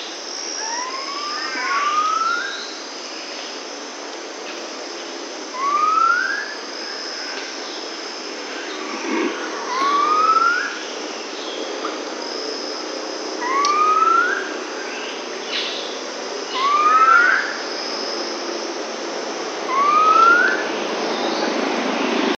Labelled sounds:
Numfor Paradise Kingfisher (Tanysiptera carolinae)
- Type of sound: call